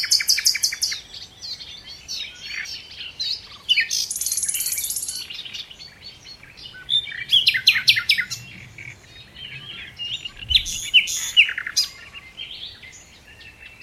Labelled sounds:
Common Nightingale (Luscinia megarhynchos)
- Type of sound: song